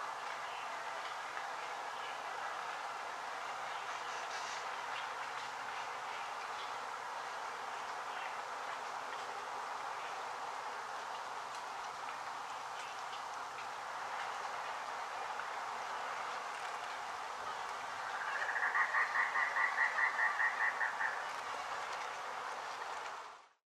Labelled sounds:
Mangrove Cuckoo (Coccyzus minor)